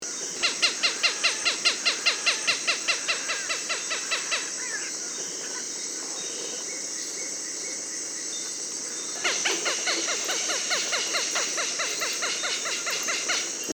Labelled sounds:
Bicolored Hawk (Accipiter bicolor)
- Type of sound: call
- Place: Cristalino Jungle Lodge, MT, Brazil
- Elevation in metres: 250
- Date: 2009-10-18 17:00
- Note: two series of calls, the first while perched, the second while flying